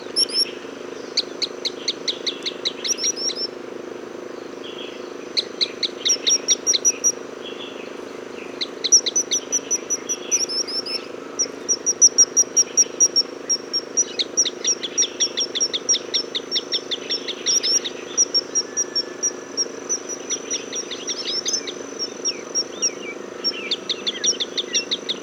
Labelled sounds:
Common Sandpiper (Actitis hypoleucos)
- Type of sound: call
- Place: Jiji Wuchang Temple, Taiwan
- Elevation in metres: 240
- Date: 2020-10-21 08:30